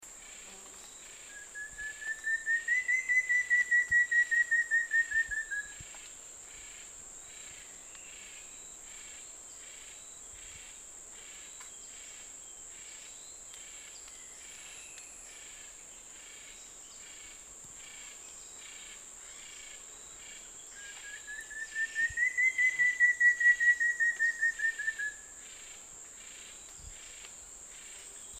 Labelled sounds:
Rufous-fronted Antthrush (Formicarius rufifrons)
- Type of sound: song
- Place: Peru Manu Wildlife Centre, Madre de Dios, Peru
- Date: 2009-08-09